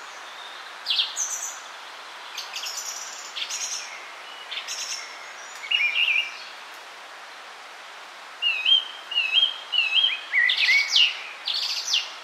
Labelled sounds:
Song Thrush (Turdus philomelos)
- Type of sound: song